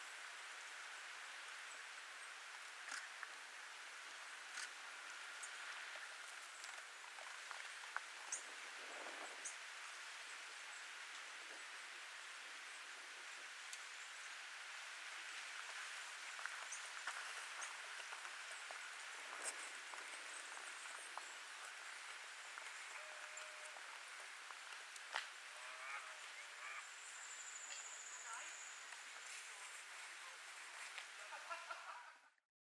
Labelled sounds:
Rusty-browed Warbling Finch (Microspingus erythrophrys)